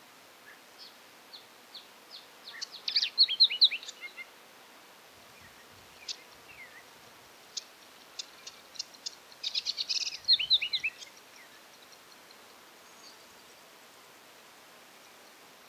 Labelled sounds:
Dusky Sunbird (Cinnyris fuscus)